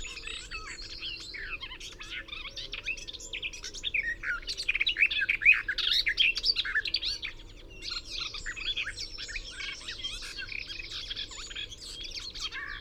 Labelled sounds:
Garden Warbler (Sylvia borin)
- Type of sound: song